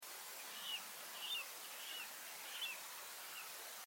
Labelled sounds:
Water Rail (Rallus aquaticus)
- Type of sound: flight call, nocturnal flight call
- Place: Thorncombe Street, Surrey, England, United Kingdom
- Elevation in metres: 110
- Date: 2018-05-18 22:30